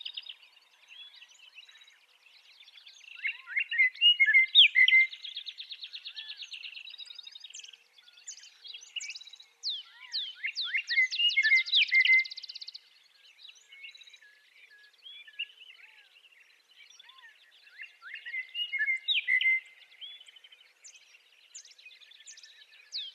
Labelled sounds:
Scott's Oriole (Icterus parisorum)
- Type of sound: dawn song